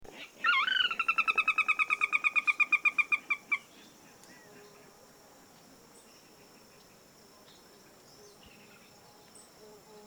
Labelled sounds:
Sora (Porzana carolina)
- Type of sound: call
- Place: Deadhorse Ranch State Park, Yavapai Co., Arizona, United States
- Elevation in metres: 1000
- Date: 2014-05-04 08:00